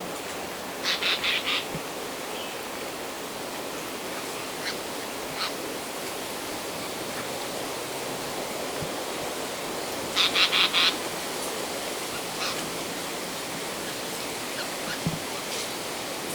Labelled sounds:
Mascarene Paradise Flycatcher (Terpsiphone bourbonnensis)
- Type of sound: call
- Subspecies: desolata
- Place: Black River Gorges National Park, Savanne, Mauritius
- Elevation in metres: 700
- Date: 2014-11-12 15:00
- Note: Pishing used Zoom H2n (LoCut, 24/96) Audacity (Highpass filter set at 500Hz/6dB ; amplification with peak at -6dB)